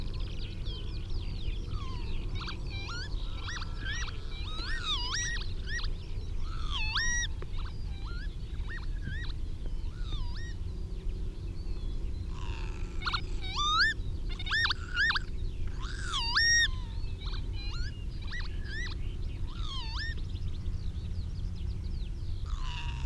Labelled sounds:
Northern Lapwing (Vanellus vanellus)
- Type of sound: song
- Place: Ryedale District (near West Lutton), North Yorkshire, England, United Kingdom
- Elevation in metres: 100
- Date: 2009-04-14
- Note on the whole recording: Lapwing song ... not filtered ... parabolic ... background noise ... recorded early morning